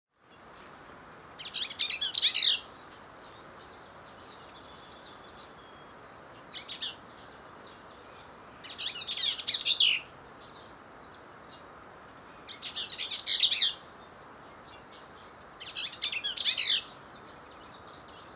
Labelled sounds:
Bell's Vireo (Vireo bellii)
- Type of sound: song
- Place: San Joquin Wildlife Sanctuary, Irvine, Orange County, California, United States
- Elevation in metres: 10
- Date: 2015-04-07 10:52